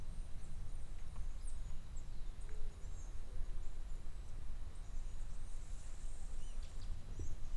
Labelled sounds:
Eared Dove (Zenaida auriculata)
- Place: Cali, Valle del Cauca, Colombia
- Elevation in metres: 2000
- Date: 2022-12-31 08:30